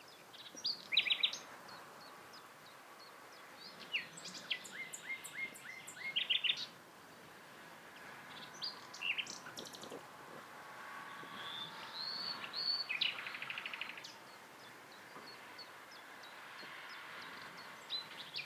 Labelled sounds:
Common Nightingale (Luscinia megarhynchos)
- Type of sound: song